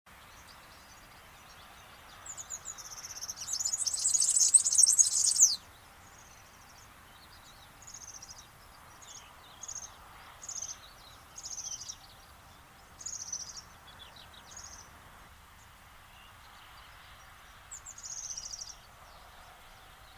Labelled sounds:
European Serin (Serinus serinus)
- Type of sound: call
- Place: bollullos par del condado, huelva, andalucía, Spain
- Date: 2016-07-03